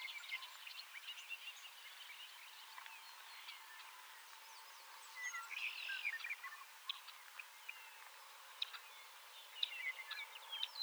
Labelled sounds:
Bobolink (Dolichonyx oryzivorus)
- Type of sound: song